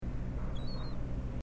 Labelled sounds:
Iceland Gull (Larus glaucoides)
- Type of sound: flight call
- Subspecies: glaucoides
- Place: Shetland Islands, Scotland, United Kingdom
- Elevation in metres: 0
- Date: 2021-03-05 11:00
- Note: Flight call from one of three first-winters present